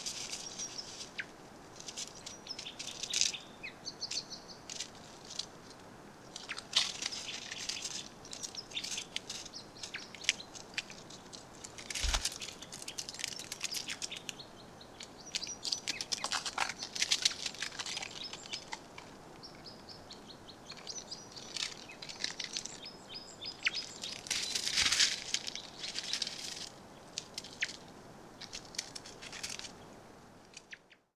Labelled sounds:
Hazel Grouse (Tetrastes bonasia)
- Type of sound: call